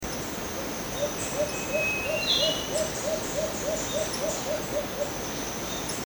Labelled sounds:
Yellow-bibbed Fruit Dove (Ptilinopus solomonensis)
- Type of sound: song
- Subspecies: solomonensis
- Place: Hauta, Makira, Solomon Islands
- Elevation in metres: 700
- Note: co-ordinates from google earth but should be close